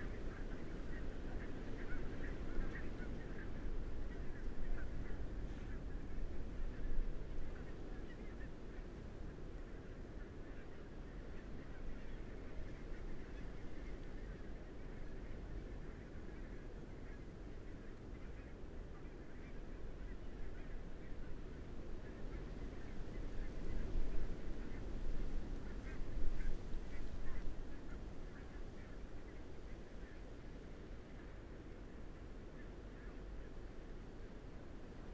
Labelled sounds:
Barnacle Goose (Branta leucopsis)